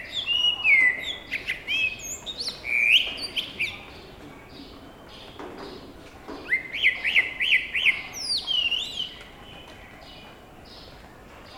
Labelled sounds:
Chinese Blackbird (Turdus mandarinus)
- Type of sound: song